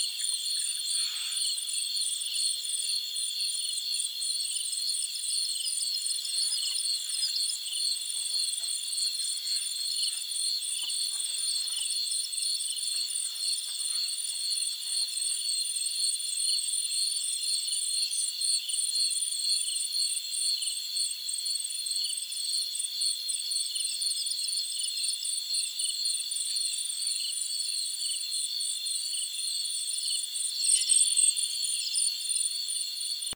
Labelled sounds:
Standard-winged Nightjar (Caprimulgus longipennis)